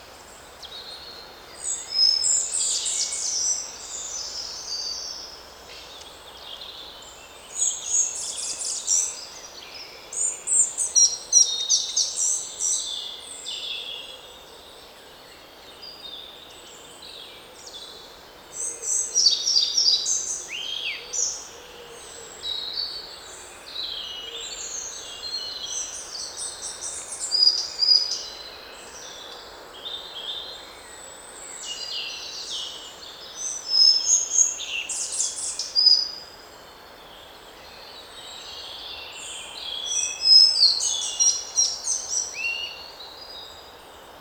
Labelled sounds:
Collared Flycatcher (Ficedula albicollis)
- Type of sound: song
- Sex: male
- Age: adult
- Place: Offenbach (near Frankfurt am Main), Darmstadt, Hessen, Germany
- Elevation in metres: 160
- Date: 2021-05-30 07:00